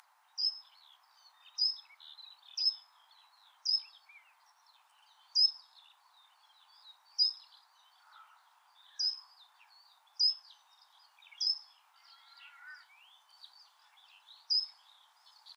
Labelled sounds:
Short-toed Treecreeper (Certhia brachydactyla)
- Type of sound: call
- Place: Dahme-Spreewald (near Heidesee), Brandenburg, Germany
- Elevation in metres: 40
- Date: 2022-02-24 10:16